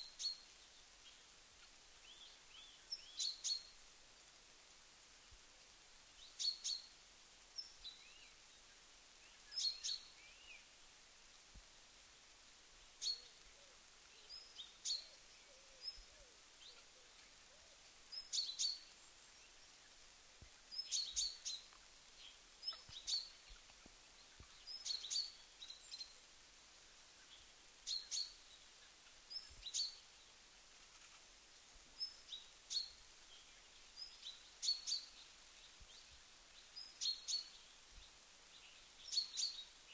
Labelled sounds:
Great Tit (Parus major)
- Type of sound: call